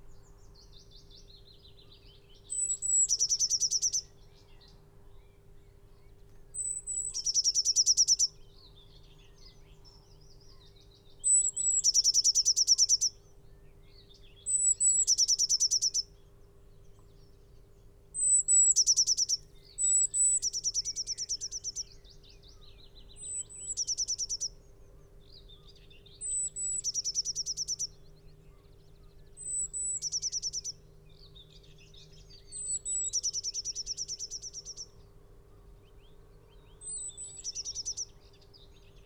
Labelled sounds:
Eurasian Blue Tit (Cyanistes caeruleus)
- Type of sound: call
- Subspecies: obscurus
- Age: adult
- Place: Ryedale District (near West Lutton), North Yorkshire, England, United Kingdom
- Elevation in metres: 120
- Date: 2023-05-02 07:08